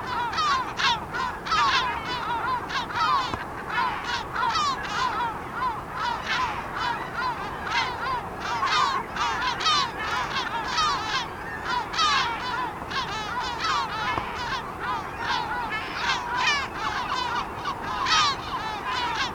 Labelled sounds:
Lesser Black-backed Gull (Larus fuscus)